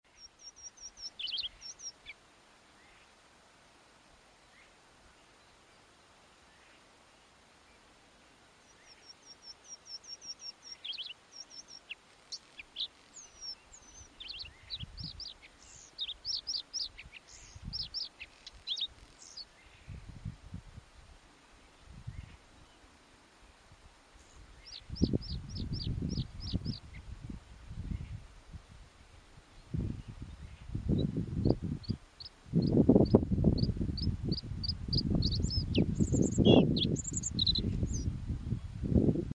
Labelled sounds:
Bluethroat (Luscinia svecica)
- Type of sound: song
- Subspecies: volgae
- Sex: male
- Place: Toky, Pidvolochys'kyi district, Ternopil's'ka oblast, Ukraine
- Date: 2017-04-17 12:20